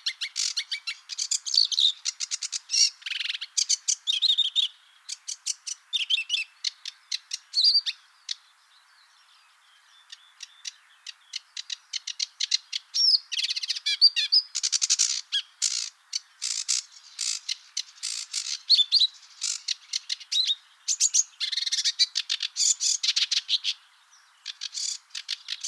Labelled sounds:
Sedge Warbler (Acrocephalus schoenobaenus)
- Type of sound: song